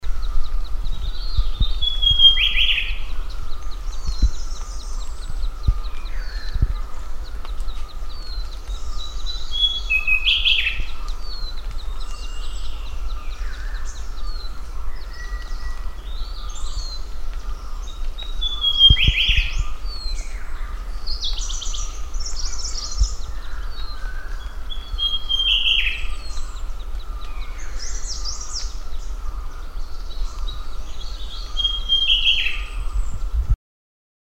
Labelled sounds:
Grey-bellied Tesia (Tesia cyaniventer)
- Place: Nobding, Bhutan
- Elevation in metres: 2800
- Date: 2010-01-05